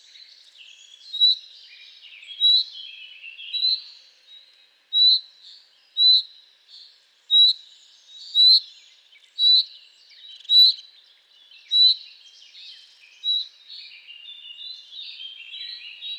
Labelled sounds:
Common Chaffinch (Fringilla coelebs)
- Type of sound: call